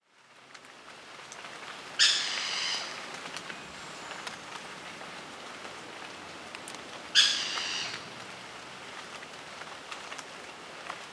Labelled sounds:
Whitehead's Broadbill (Calyptomena whiteheadi)
- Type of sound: call, flight call
- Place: Kiau view Trail, Kinabalu Park, Sabah, Malaysia
- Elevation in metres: 1700
- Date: 2017-12-30 16:37
- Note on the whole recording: Same pair of individuals as XC398449 & XC398450